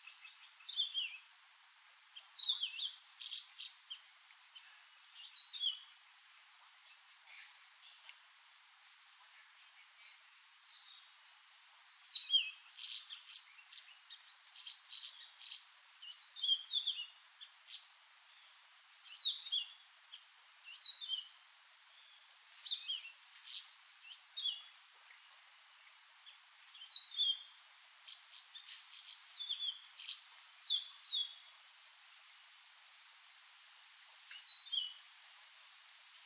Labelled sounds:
Streaked Bulbul (Ixos malaccensis)